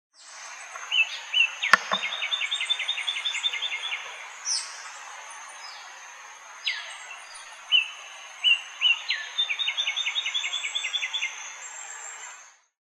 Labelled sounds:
Black-striped Sparrow (Arremonops conirostris)
- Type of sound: song
- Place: El Totumo, Spa ambiental los Alpes, Ibagué, Tolima, Colombia
- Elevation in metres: 950
- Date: 2017-08-29 09:30